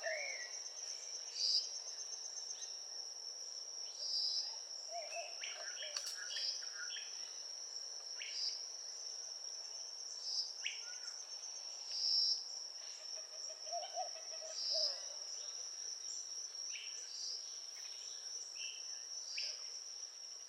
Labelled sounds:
Rufous-backed Thrush (Turdus rufopalliatus)
- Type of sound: song